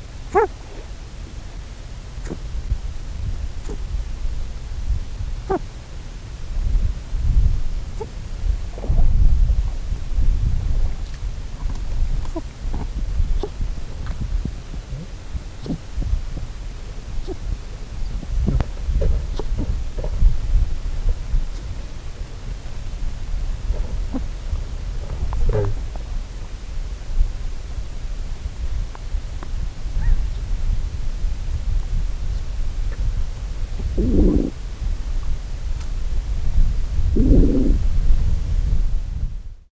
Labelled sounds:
Horned Coot (Fulica cornuta)
- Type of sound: song